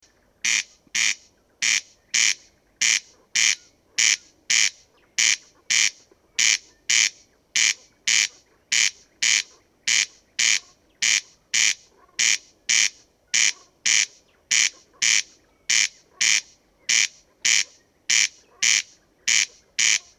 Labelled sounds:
Corn Crake (Crex crex)
- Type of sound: song
- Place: Hellested, Stevns, Denmark
- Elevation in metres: 0
- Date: 2013-05-24 01:42